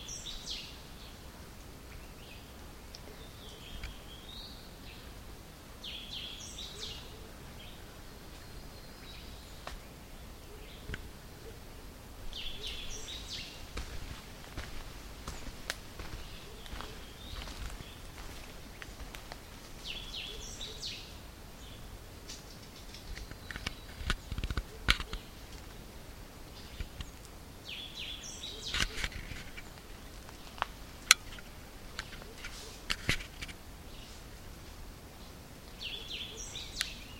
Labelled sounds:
Rusty Sparrow (Aimophila rufescens)
- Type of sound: song